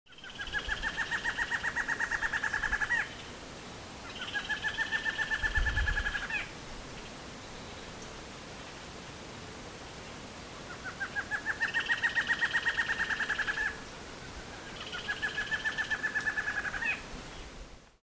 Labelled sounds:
Barred Antshrike (Thamnophilus doliatus)
- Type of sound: song
- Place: Lamanai Outpost Lodge, Belize
- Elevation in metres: 20
- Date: 2011-03-27